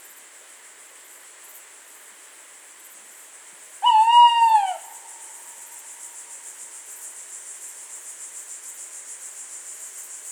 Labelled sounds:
Tawny Owl (Strix aluco)